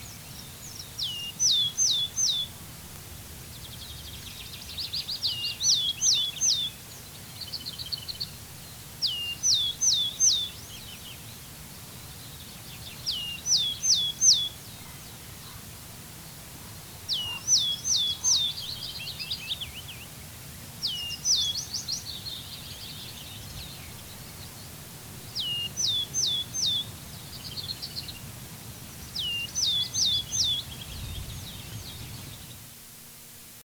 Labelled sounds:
Willow Tit (Poecile montanus)
- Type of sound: song